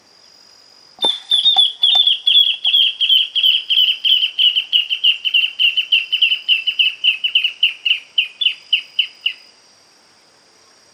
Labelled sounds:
Greater Thornbird (Phacellodomus ruber)
- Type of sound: song
- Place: Firminópolis, Goiás, Brazil
- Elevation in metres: 600
- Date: 2022-03-18 6:50